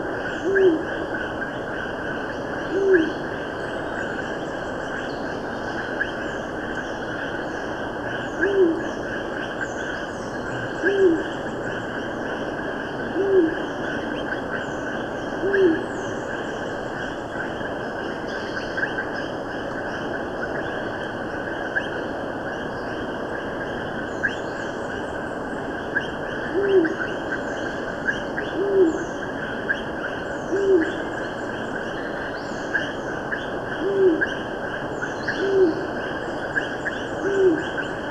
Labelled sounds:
Yellow-breasted Fruit Dove (Ptilinopus occipitalis)
- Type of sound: call